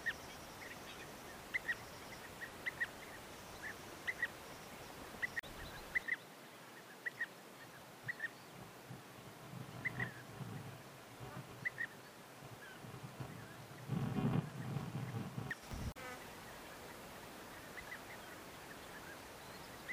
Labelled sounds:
European Bee-eater (Merops apiaster)